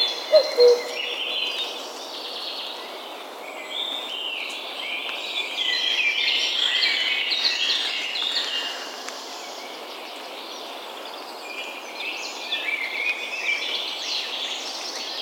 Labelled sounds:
Common Cuckoo (Cuculus canorus)
- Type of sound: song